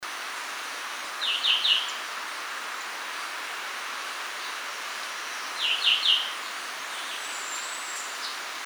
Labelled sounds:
Black-headed Parrotbill (Psittiparus margaritae)
- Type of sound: call
- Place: east of Ho Tuyen Lam Lake, Dalat Plateau, Lam Ha District, Lâm Đồng, Vietnam
- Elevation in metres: 1500
- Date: 2014-03-10 09:07